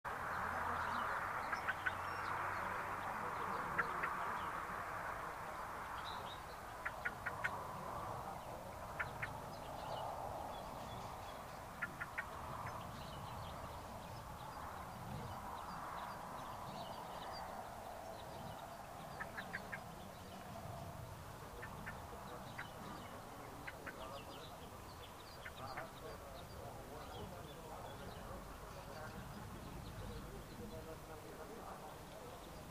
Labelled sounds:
Common Blackbird (Turdus merula)
- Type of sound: alarm call
- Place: refugio de la serpiente, estepa, Sevilla, Andalucía, Spain
- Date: 2015-01-10
- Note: Near a bird feeder. Mountains with forest of Pinus Alepensis. Cerca de un comedero de pájaros. Montes con bosque de Pinus Alepensis